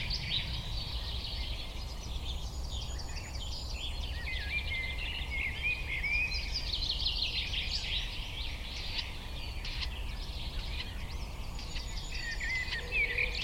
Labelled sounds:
Red-backed Shrike (Lanius collurio)